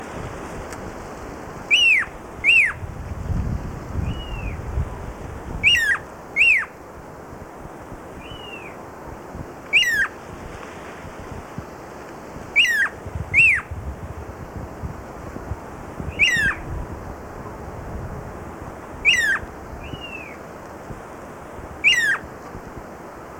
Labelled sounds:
Ocellated Tapaculo (Acropternis orthonyx)
- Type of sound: song
- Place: Páramo del Batallon, Tachira, Venezuela
- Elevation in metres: 2700
- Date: 1996-12-18 06:00
- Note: ID certainty 100%. (Archiv. tape 49 side A track 10 seq. B)